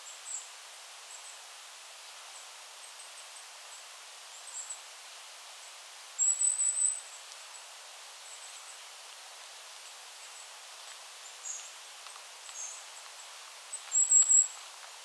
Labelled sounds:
Goldcrest (Regulus regulus)